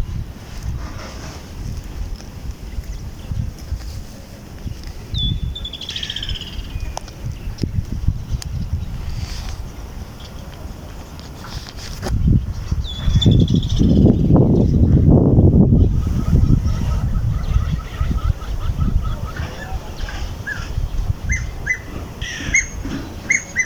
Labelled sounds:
Dark Chanting Goshawk (Melierax metabates)